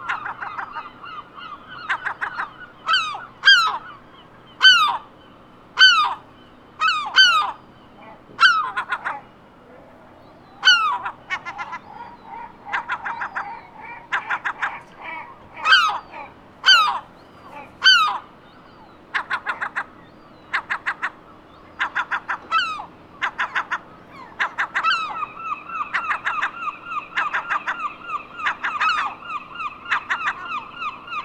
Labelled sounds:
European Herring Gull (Larus argentatus)